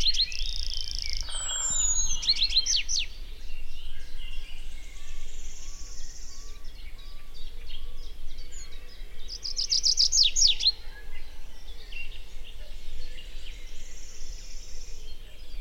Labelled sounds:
Tree Pipit (Anthus trivialis)
- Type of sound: song